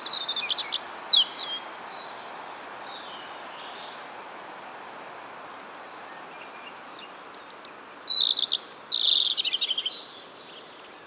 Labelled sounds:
European Robin (Erithacus rubecula)
- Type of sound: song